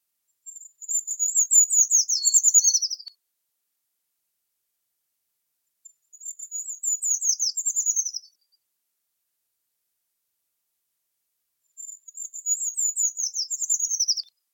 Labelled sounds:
Eurasian Treecreeper (Certhia familiaris)
- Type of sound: Song
- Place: Mönchbruch südlich Frankfurt am Main, Germany
- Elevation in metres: 100
- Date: 2007-03-26 11:00